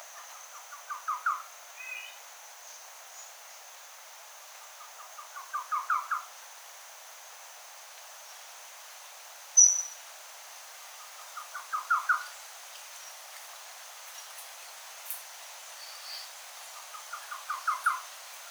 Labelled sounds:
Orange-breasted Trogon (Harpactes oreskios)
- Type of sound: song
- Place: Udom Sap, Wang Nam Khiao District, Nakhon Ratchasima, Thailand
- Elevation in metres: 360
- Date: 2024-02-10 13:58